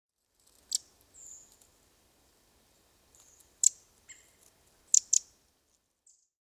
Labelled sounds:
Eurasian Wren (Troglodytes troglodytes)
- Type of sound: call
- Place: Souvigny-de-Touraine, Indre-et-Loire, Centre-Val de Loire, France
- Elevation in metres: 130
- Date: 2022-12-27 12:55
- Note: High-pass filtered. ls5 + stereo clippy em172